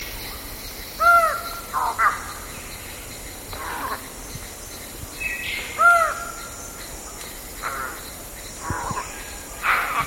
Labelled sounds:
Twelve-wired Bird-of-paradise (Seleucidis melanoleucus)
- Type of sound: song
- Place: Tangguh, West Papua, Indonesia
- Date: 2002-04-04 07:04